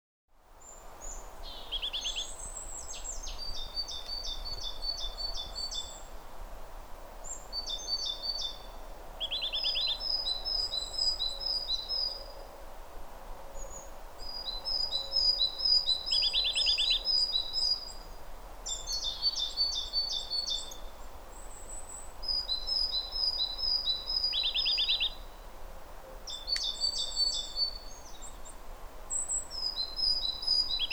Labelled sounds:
Eurasian Nuthatch (Sitta europaea)
- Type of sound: call
- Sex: female, male
- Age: adult
- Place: Gmina Lipowiec Kościelny (near Cegielnia Lewicka), Powiat mławski, Mazowieckie, Poland
- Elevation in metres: 150
- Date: 2020-01-14 09:30